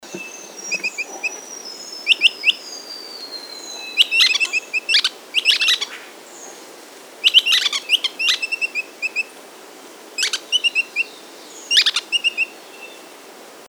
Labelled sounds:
Piratic Flycatcher (Legatus leucophaius)
- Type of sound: call, song
- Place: Parque Estadual Mata dos Godoy, Londrina - PR, Brazil
- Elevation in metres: 650
- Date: 2014-10-15 10:49